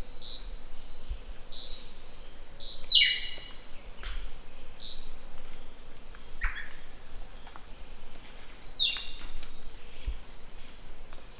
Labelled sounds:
Pearly-eyed Thrasher (Margarops fuscatus)
- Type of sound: song